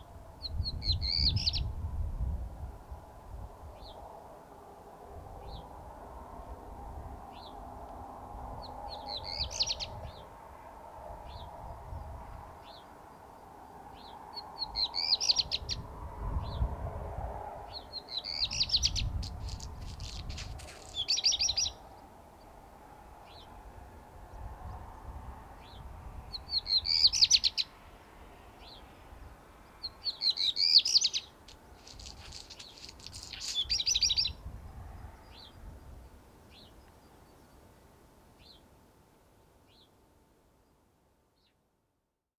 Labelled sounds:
Black Redstart (Phoenicurus ochruros)